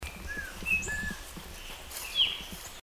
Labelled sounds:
Guatemalan Tyrannulet (Zimmerius vilissimus)
- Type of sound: song
- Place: Finca Las Nubes, Guatemala
- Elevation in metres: 1200
- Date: 2013-03-06 06:30
- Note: Unknown bird at the edge of forest of pine-oak with some underbrush next to some open coffee fields. Possible snippet or Oriole song